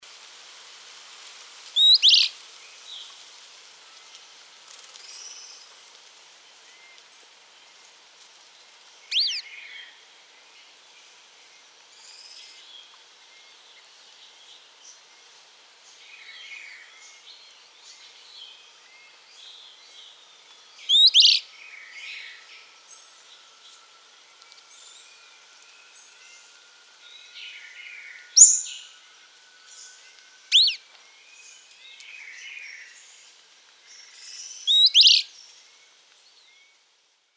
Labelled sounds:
Long-tailed Tyrant (Colonia colonus)
- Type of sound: call
- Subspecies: colonus
- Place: Boa Nova, BA - wet forest, Brazil
- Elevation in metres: 825
- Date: 2001-11-07 06:44
- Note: Humid forest. Natural calls by a bird sallying for insects